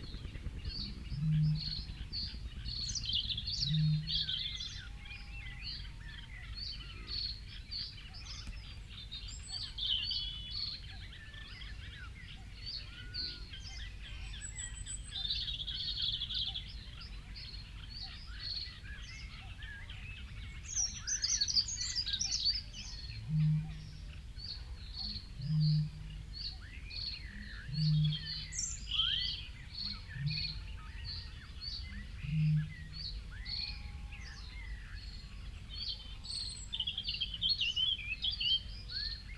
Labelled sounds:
Eurasian Bittern (Botaurus stellaris)
- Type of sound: song